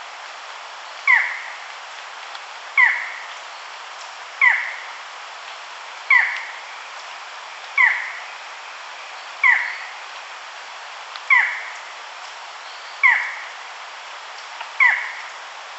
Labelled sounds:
Barred Forest Falcon (Micrastur ruficollis)
- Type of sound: song